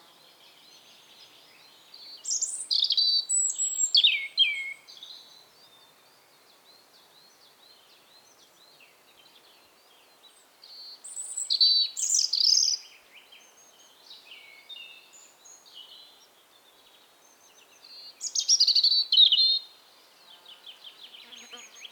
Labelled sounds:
European Robin (Erithacus rubecula)
- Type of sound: song